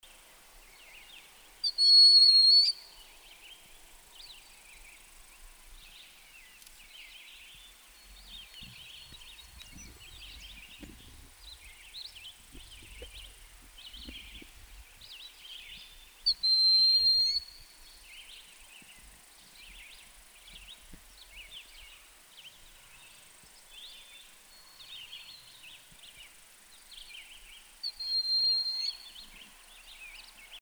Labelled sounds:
Broad-winged Hawk (Buteo platypterus)
- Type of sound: call
- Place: Kehewin Lake, Alberta, Canada
- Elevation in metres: 550
- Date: 2018-06-06 18:00